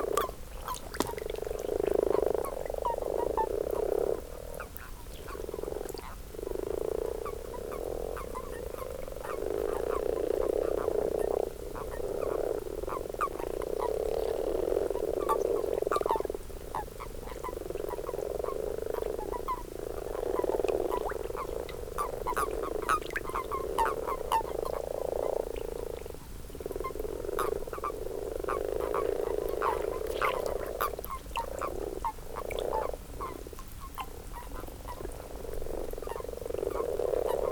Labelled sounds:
Common Frog (Rana temporaria)
- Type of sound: advertisement call